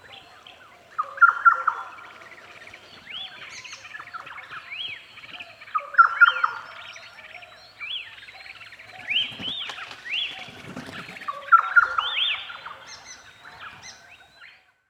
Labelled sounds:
Green Oriole (Oriolus flavocinctus)
- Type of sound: song